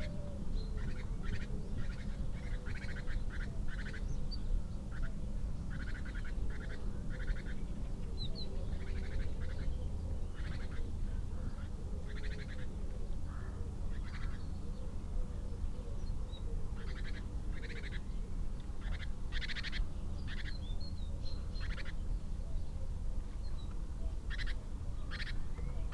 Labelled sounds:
Great Tit (Parus major)
- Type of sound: call